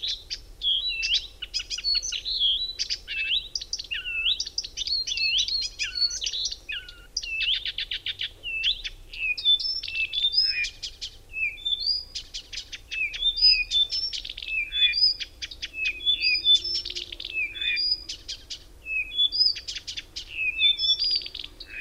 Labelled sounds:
Blyth's Reed Warbler (Acrocephalus dumetorum)